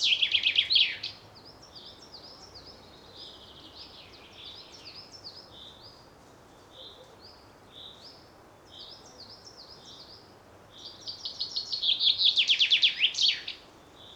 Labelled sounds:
Common Chaffinch (Fringilla coelebs)
- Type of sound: song